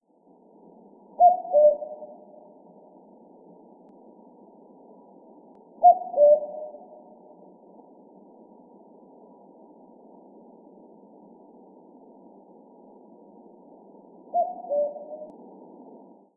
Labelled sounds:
Common Cuckoo (Cuculus canorus)
- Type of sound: song
- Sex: male
- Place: La Puebla del Río, Sevilla, Andalucía, Spain
- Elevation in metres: 20
- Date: 2016-03-20 10:00
- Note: Varios cucos cantando y perseguiéndose en un pinar. Aquí iban dos volando, en persecución, por eso el ritmo de los tonos es distinto